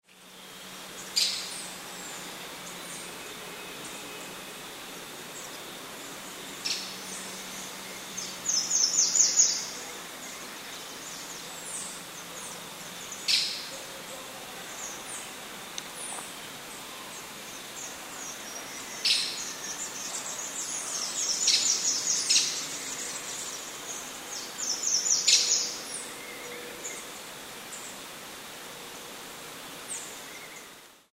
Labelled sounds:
Streak-capped Treehunter (Thripadectes virgaticeps)
- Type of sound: call
- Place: PRN Barbas-Bremen // Circuito Turistico Sur Oriente, Pereira, Risaralda, Colombia
- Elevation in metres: 2000
- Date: 2019-02-12 08:30